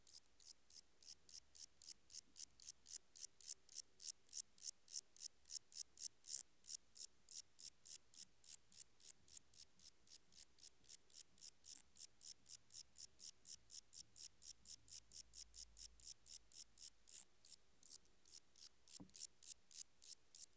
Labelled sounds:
Metrioptera saussuriana
- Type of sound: calling song
- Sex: male
- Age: adult
- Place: Saint-Pons-de-Thomières, Lac de Vésoles, Herault, loc4, France
- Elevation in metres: 1000
- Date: 1996-08-25 14:50
- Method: studio recording
- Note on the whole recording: Calling song, 25°C, mic att., setting:10, social: m